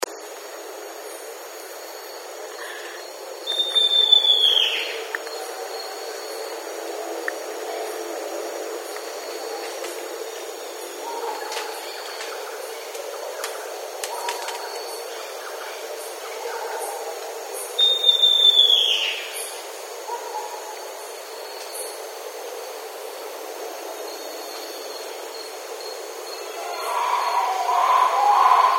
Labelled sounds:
Southern Chestnut-tailed Antbird (Sciaphylax hemimelaena)
- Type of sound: song
- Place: Alta Floresta, MT, Brazil
- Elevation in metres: 290
- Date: 2006-06-01 06:17